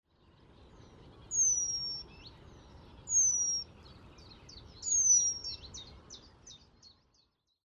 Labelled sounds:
Eurasian Penduline Tit (Remiz pendulinus)
- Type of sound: call
- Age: adult
- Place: Herculesdammarna, Kristianstad Skåne län, Sweden
- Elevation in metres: 0
- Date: 2020-05-14 08:00
- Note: Rather rapid sequence of calls from an unsexed bird in a small birch